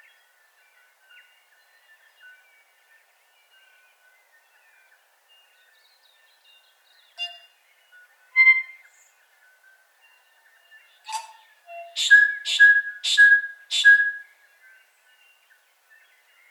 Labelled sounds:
Tui (Prosthemadera novaeseelandiae)